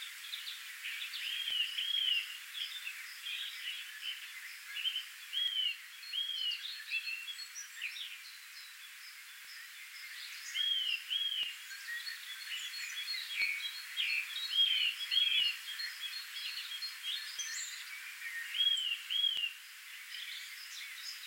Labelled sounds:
Eurasian Nuthatch (Sitta europaea)
- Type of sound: song